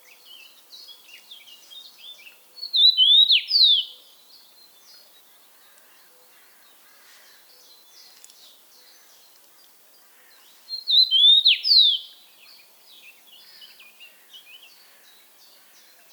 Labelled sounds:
Common Rosefinch (Carpodacus erythrinus)